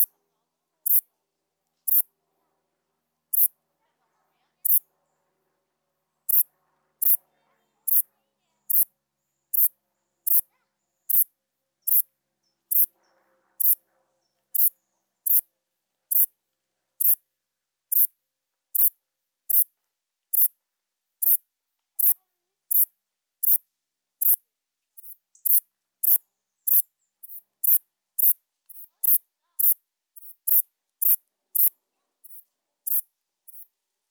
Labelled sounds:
Ephippiger diurnus
- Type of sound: calling song